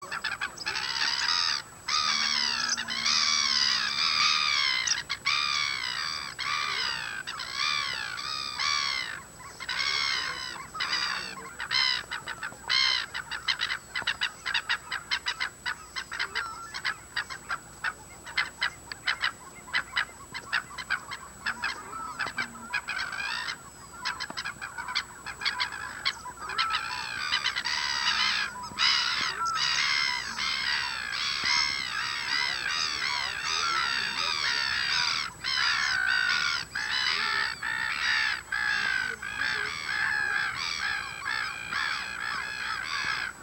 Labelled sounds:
Brown-hooded Gull (Chroicocephalus maculipennis)
- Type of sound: alarm call
- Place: Reserva Biológica do Mato Grande - Arroio Grande, Rio Grande do Sul, Brazil
- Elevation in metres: 0
- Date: 2008-08-23 08:23